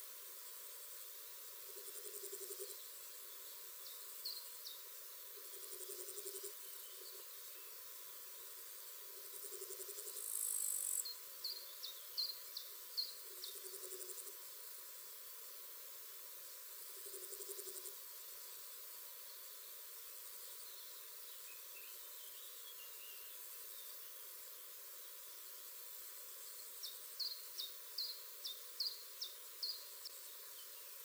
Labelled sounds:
Common Chiffchaff (Phylloscopus collybita)